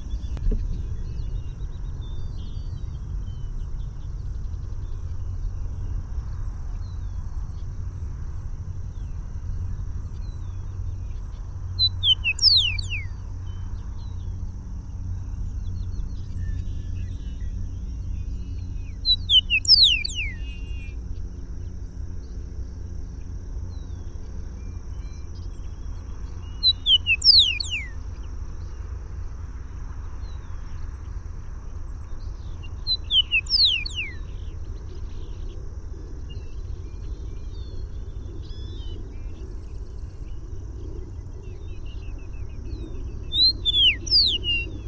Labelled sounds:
Eastern Meadowlark (Sturnella magna)
- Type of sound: song